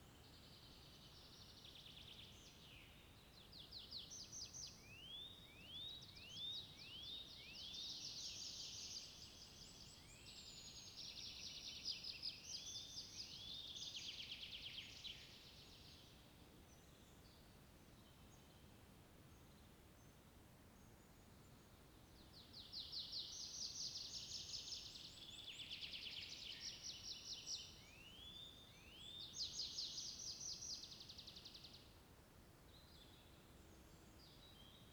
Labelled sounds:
Tree Pipit (Anthus trivialis)
- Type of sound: song